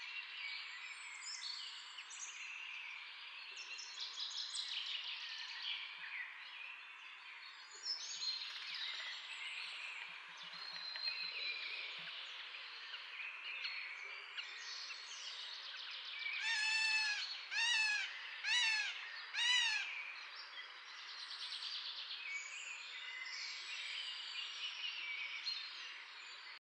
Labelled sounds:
Middle Spotted Woodpecker (Dendrocoptes medius)
- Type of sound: song